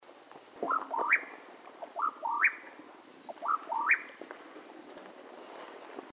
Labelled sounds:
Mexican Whip-poor-will (Antrostomus arizonae)
- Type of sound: song
- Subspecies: oaxacae
- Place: Cerro San Felipe, Oaxaca, Mexico
- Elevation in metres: 2900
- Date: 2015-01-29 18:30
- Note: Response to playback from a bird perched on wall of small quarry site along road after dark